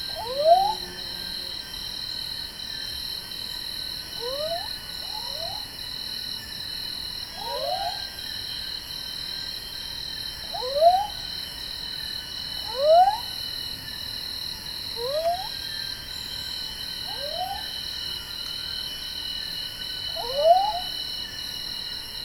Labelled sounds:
Abavorana luctuosa
- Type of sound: advertisement call